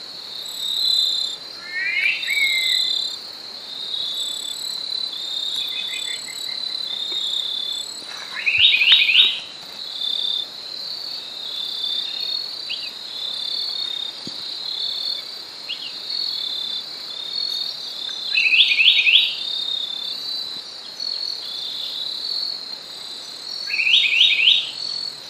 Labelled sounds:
Helmeted Manakin (Antilophia galeata)
- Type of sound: call, song
- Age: adult
- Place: Santa Rita do Novo Destino, Goiás, Chácara Jayrson, Brazil
- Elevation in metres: 500
- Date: 2020-07-13 8:02